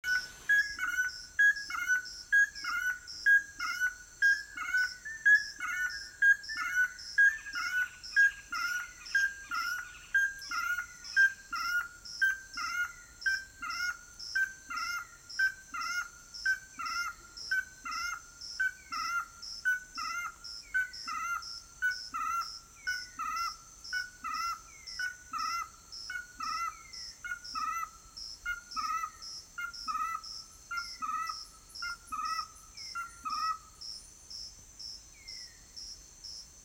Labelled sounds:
Chestnut-headed Crake (Rufirallus castaneiceps)
- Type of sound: song
- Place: Centro de Investigación y Conservación de Río Los Amigos (CICRA), Peru
- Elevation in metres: 260
- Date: 2018-06-24 16:00